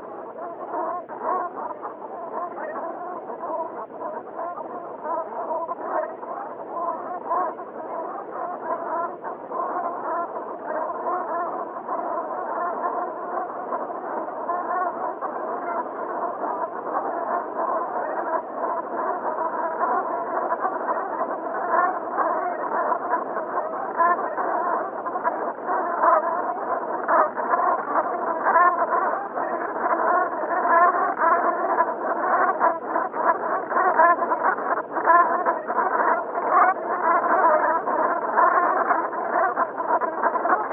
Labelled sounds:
Brant Goose (Branta bernicla)